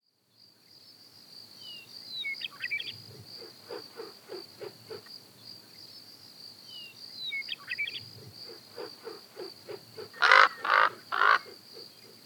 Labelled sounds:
Northern Raven (Corvus corax)
- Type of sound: call, Wing sound
- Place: Santa Margarita, San Luis Obispo County, California, United States
- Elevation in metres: 650
- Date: 2024-04-21 7:46